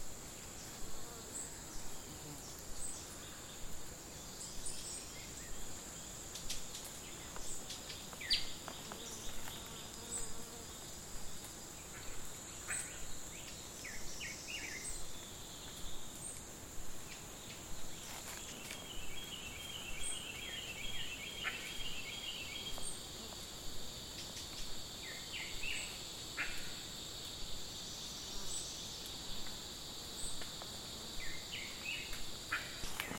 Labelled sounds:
Red-tailed Greenbul (Criniger calurus)
- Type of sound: song